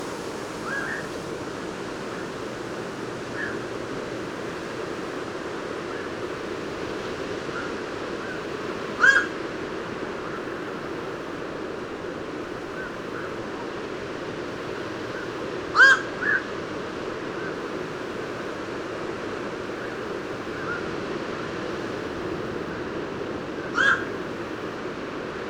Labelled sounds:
Black-crowned Night Heron (Nycticorax nycticorax)
- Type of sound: call
- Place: Dongyin Nursery, Taiwan
- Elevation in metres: 20
- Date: 2021-04-14 19:00